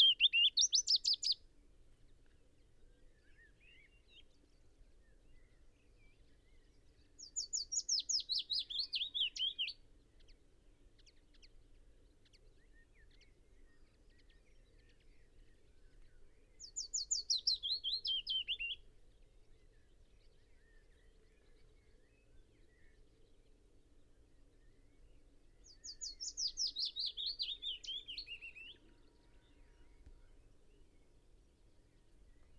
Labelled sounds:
Willow Warbler (Phylloscopus trochilus)
- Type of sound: song